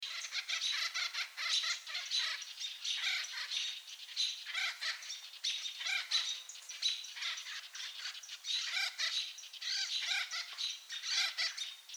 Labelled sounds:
Acorn Woodpecker (Melanerpes formicivorus)
- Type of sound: alarm call
- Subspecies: formicivorus
- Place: Barfoot Park, Chiricahua Mountains, Cochise County, Arizona, United States
- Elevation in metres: 2500
- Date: 2022-07-31 19:25